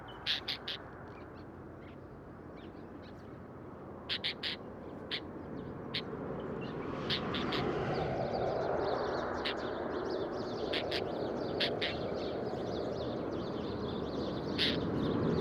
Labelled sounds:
Red-tailed Wheatear (Oenanthe chrysopygia)
- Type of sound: call
- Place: Masafi, Ras al Khaimah, United Arab Emirates
- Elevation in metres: 500
- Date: 2022-10-27 08:00